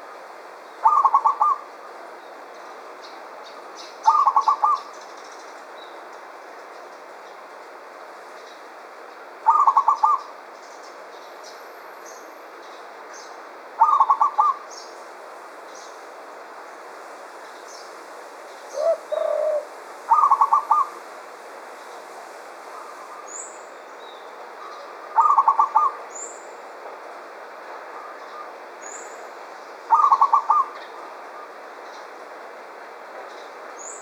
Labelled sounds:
Zebra Dove (Geopelia striata)
- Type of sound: song